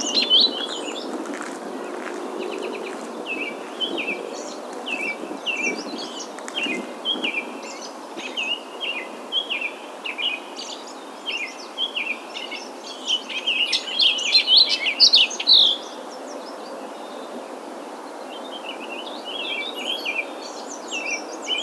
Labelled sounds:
Orchard Oriole (Icterus spurius)